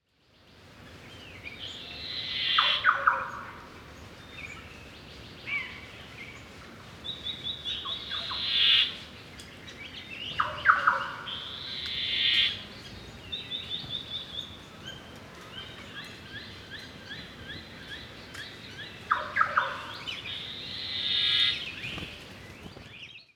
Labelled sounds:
Shining Flycatcher (Myiagra alecto)
- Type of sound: call
- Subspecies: wardelli
- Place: Coen River, Oyala Thumotang National Park, Queensland, Australia
- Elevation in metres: 80
- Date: 2018-08-30 08:00